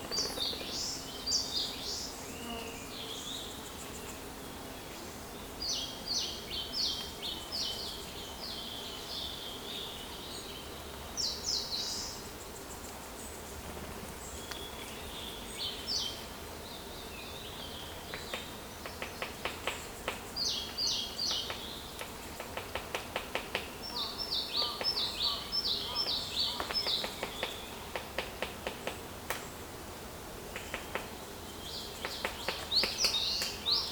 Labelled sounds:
Eastern Crowned Warbler (Phylloscopus coronatus)